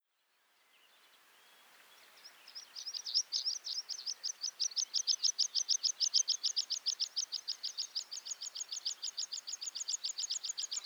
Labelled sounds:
Meadow Pipit (Anthus pratensis)
- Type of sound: song
- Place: Rõude, Lääne-Nigula Parish, Lääne maakond, Estonia
- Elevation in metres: 10
- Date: 2021-06-03 18:00